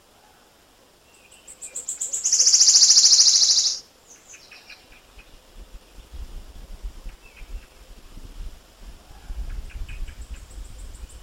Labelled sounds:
Wood Warbler (Phylloscopus sibilatrix)